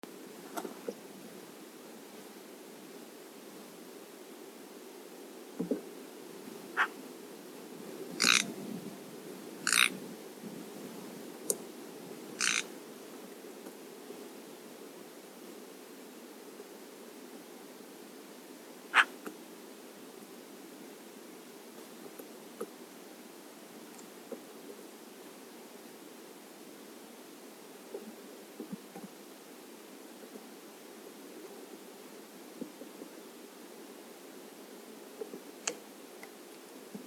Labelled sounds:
Eurasian Magpie (Pica pica)
- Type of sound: call
- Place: Augsburg, Siebenbrunn, wagu.wis, Germany
- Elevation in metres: 500
- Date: 2016-12-04